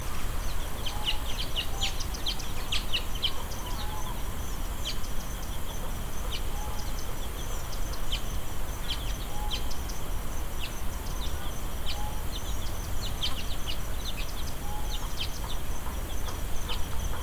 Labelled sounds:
Village Weaver (Ploceus cucullatus)
- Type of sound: call, song
- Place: Kitwe Tailings Dam, Kitwe, Copperbelt, Zambia
- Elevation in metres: 1200
- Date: 2013-10-30 17:00
- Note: a group of around fifty males and females along woodland edge